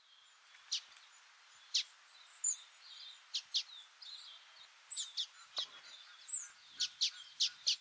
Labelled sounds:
Common Waxbill (Estrilda astrild)
- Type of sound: call
- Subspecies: astrild
- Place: Kirstenbosch Botanical Garden, Cape Town, Western Cape, South Africa
- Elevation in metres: 130
- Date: 2016-11-12 08:00